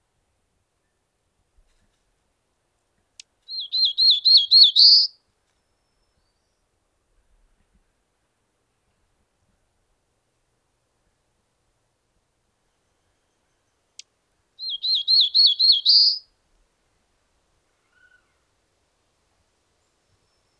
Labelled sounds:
Black-throated Blue Warbler (Setophaga caerulescens)
- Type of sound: song